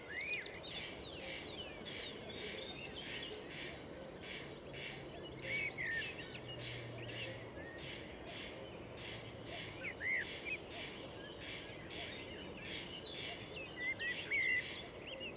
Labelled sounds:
Corn Crake (Crex crex)
- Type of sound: song